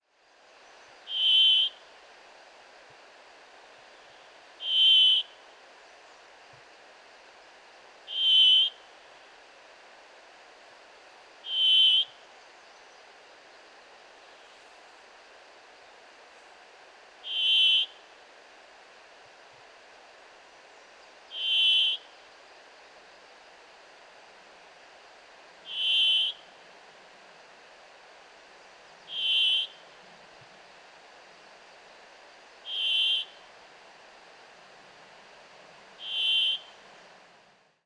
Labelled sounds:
Brambling (Fringilla montifringilla)
- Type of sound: song
- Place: Kvarkush Mountain, Russian Federation
- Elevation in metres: 900
- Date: 2018-07-04 06:00